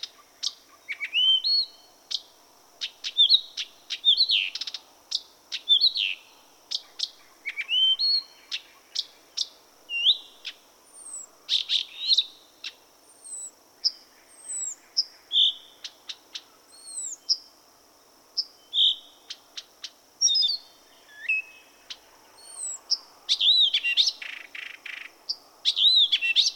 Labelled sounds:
Blyth's Reed Warbler (Acrocephalus dumetorum)